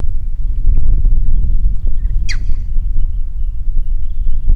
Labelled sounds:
Striated Heron (Butorides striata)
- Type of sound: call
- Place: Antsiranana Urban, Antsiranana Province, Madagascar
- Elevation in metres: 0
- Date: 2021-02-25 10:10